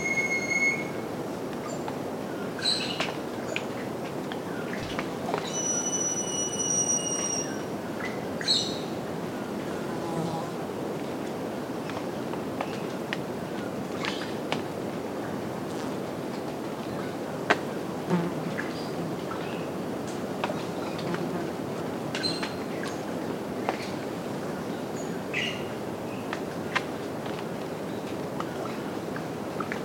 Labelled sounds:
Red-bellied Grackle (Hypopyrrhus pyrohypogaster)